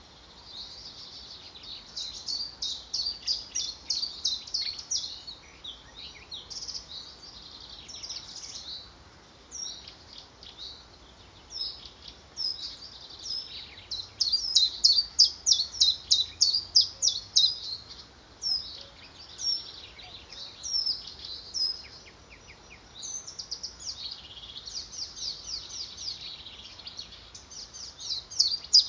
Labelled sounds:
Common Chiffchaff (Phylloscopus collybita)
- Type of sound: song
- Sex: male
- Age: adult
- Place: Arrondissement de Tournai-Mouscron (near Tournai), Hainaut, Wallonia, Belgium
- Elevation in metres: 10
- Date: 2020-05-24 10:00